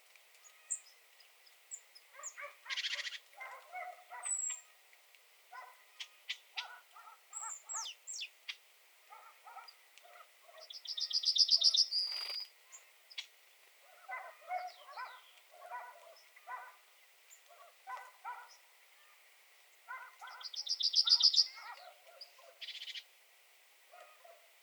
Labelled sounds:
Yellowhammer (Emberiza citrinella)
- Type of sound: song